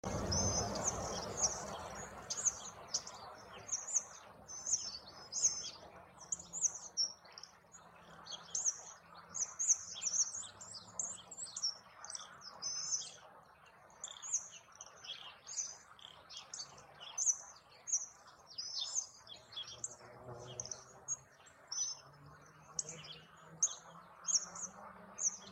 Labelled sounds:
Hawfinch (Coccothraustes coccothraustes)
- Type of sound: call
- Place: Vallès Oriental (near Llissá de Munt), Barcelona, Cataluña, Spain
- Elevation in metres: 110
- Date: 2020-03-01 09:00